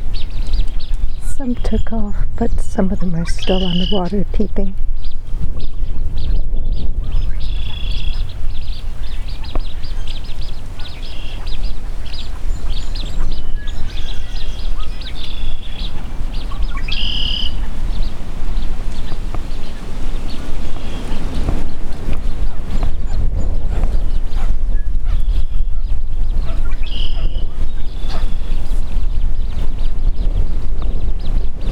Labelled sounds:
Blue-winged Teal (Spatula discors)
- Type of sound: call